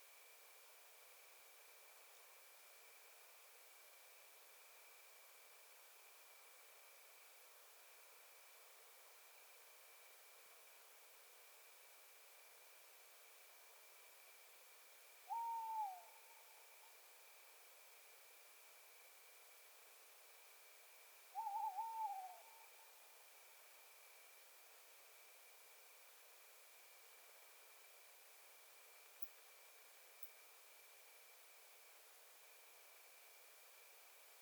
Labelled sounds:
Tawny Owl (Strix aluco)
- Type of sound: song